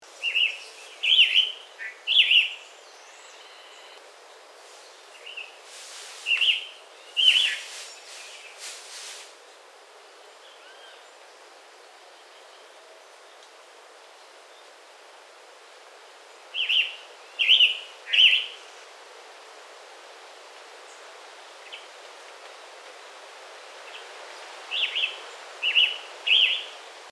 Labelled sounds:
Flame-colored Tanager (Piranga bidentata)
- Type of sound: song
- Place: Volcan Lakes, Chiriqui Province, Panama
- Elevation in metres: 1100
- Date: 2009-03-22 13:00